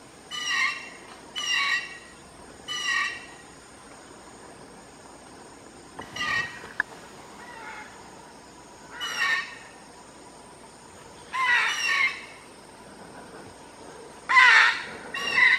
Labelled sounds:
Red-throated Caracara (Ibycter americanus)
- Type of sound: call
- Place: Cristalino Jungle Lodge, MT, Brazil
- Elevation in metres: 260
- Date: 2017-08-15 16:30